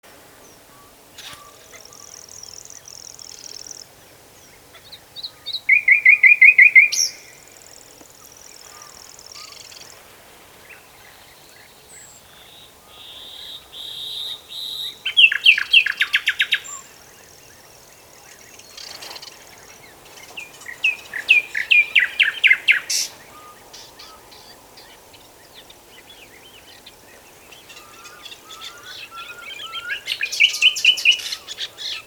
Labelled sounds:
Common Nightingale (Luscinia megarhynchos)
- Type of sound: song
- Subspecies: golzii
- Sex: male
- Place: Shieli District, Kyzylorda Province, Kazakhstan
- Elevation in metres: 140
- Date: 2014-05-02 05:00